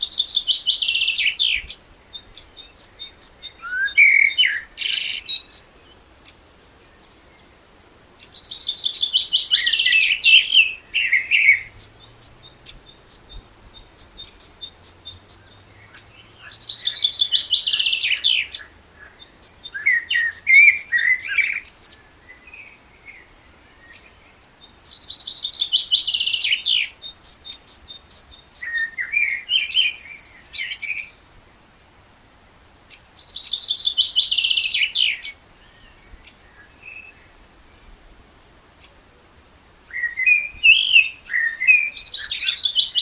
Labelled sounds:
Common Blackbird (Turdus merula)
- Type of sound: song